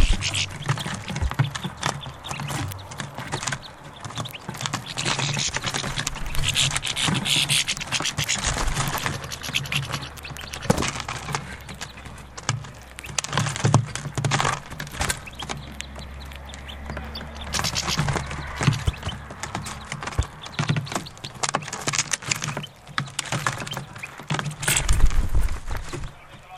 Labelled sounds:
European Goldfinch (Carduelis carduelis)